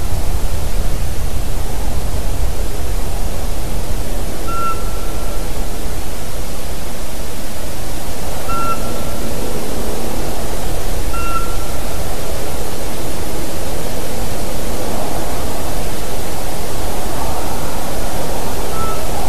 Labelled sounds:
Eurasian Pygmy Owl (Glaucidium passerinum)